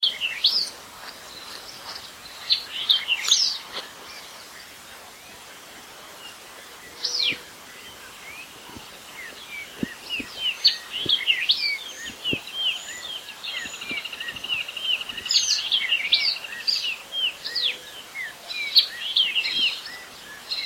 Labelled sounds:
White-eyed Vireo (Vireo griseus)
- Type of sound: song
- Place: Hato Nuevo, Chinandega, Nicaragua
- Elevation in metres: 20
- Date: 2015-05-28 05:30